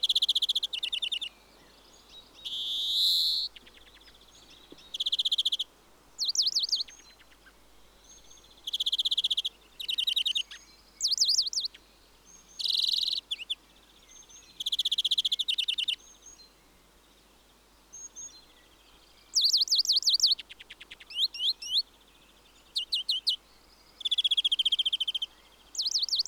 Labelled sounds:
European Greenfinch (Chloris chloris)
- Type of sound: song